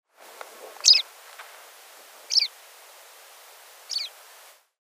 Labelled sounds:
Tawny Pipit (Anthus campestris)
- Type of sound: flight call
- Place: Barr al Hikman, Oman
- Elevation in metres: 0
- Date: 2012-11-25 13:00